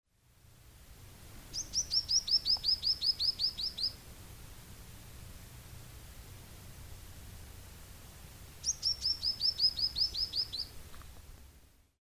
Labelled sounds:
Tropical Gnatcatcher (Polioptila plumbea)
- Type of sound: song
- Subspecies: bilineata
- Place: Alamala, Catamayo, Loja, Ecuador
- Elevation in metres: 1700
- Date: 2018-07-07 07:00